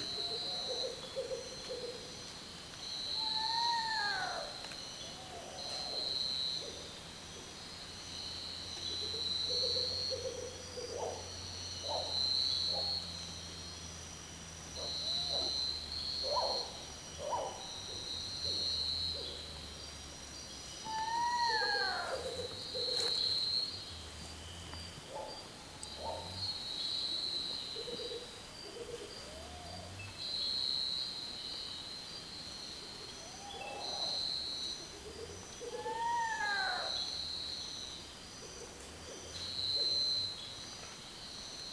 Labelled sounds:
Mottled Owl (Strix virgata)